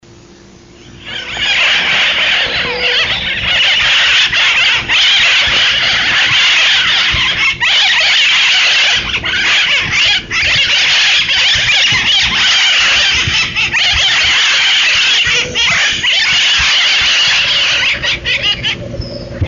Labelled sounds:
Red-masked Parakeet (Psittacara erythrogenys)
- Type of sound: flight call
- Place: Quebrada Negrahuasi, Laquipampa, Peru
- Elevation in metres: 600
- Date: 2007-12-19 9:10